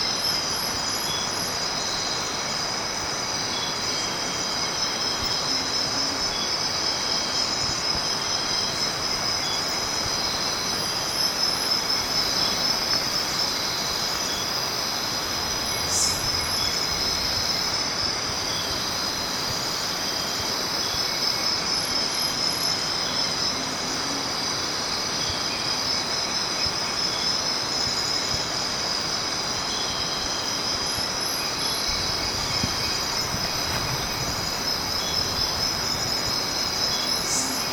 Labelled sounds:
Nocturnal Curassow (Nothocrax urumutum)
- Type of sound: song